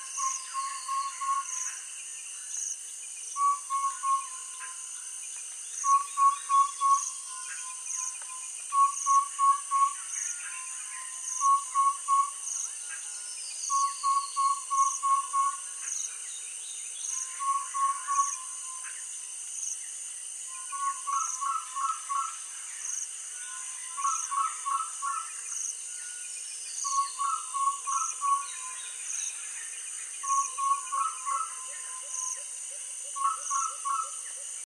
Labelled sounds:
White-spotted Flufftail (Sarothrura pulchra)
- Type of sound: song